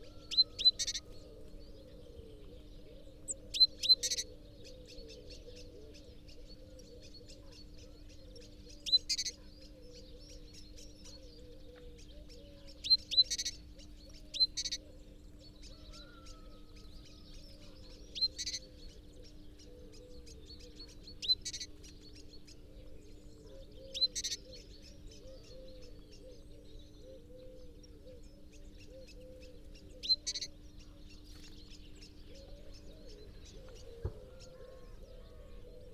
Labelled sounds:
Great Tit (Parus major)
- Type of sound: call